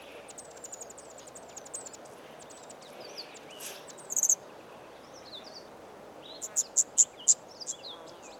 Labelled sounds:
Red-collared Widowbird (Euplectes ardens)
- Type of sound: song
- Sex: male
- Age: adult
- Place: Makana Local Municipality (near Grahamstown), Western District, Eastern Cape, South Africa
- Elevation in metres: 440
- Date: 2021-02-06 09:30
- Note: Male seen hovering over females that were feeding on grass seeds in long grass in mid summer